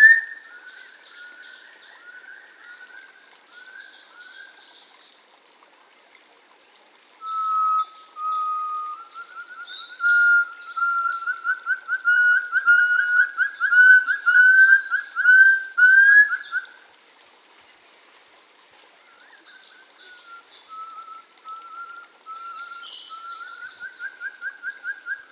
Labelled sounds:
Rufous-throated Partridge (Arborophila rufogularis)